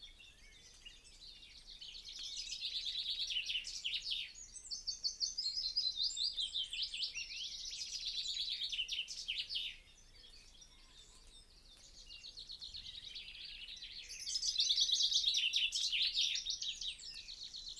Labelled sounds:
Common Chaffinch (Fringilla coelebs)
- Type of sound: song